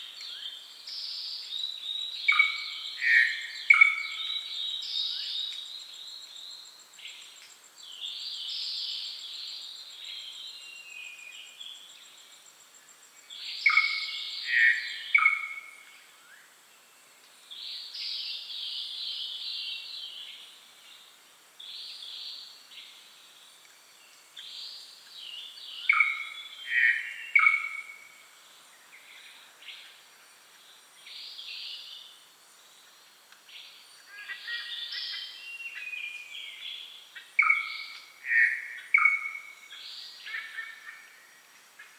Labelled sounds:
Greater Racket-tailed Drongo (Dicrurus paradiseus)
- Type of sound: song
- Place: Penang Island, Penang NP, Malaysia
- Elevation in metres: 320
- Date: 2020-02-12 07:35